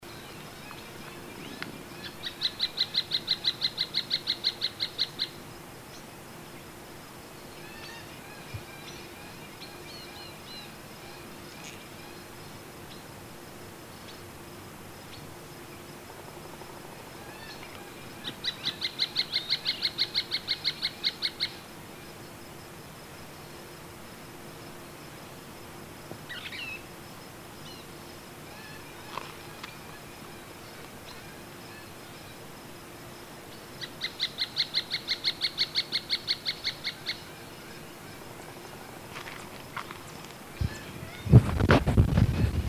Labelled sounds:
Little Woodpecker (Veniliornis passerinus)
- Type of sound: call
- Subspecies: agilis
- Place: Zamora-Chinchipe: 'Cabañas Yankuam' 2 km S Las Orchideas, Nangaritza Valley, Ecuador
- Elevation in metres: 887
- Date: 2010-08-09 06:15